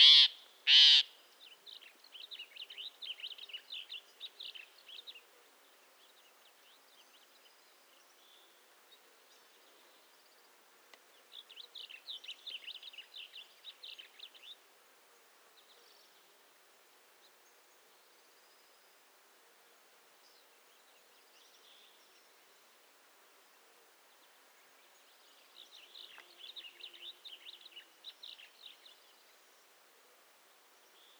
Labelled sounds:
Loggerhead Shrike (Lanius ludovicianus)